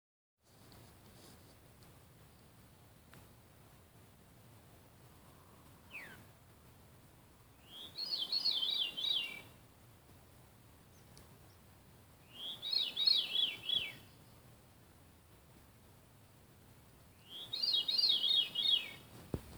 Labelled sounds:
Veery (Catharus fuscescens)
- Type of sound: song
- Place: Lunenburg, Lunenburg County, Nova Scotia, Canada
- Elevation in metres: 20
- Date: 2016-06-10 20:00